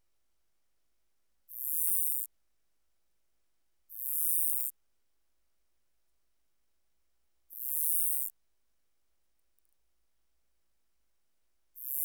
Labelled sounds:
Rough Saddle Bush-cricket (Uromenus rugosicollis)
- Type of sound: calling song